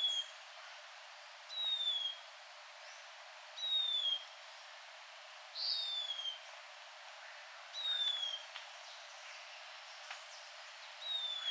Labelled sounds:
Unicolored Antwren (Myrmotherula unicolor)
- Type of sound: song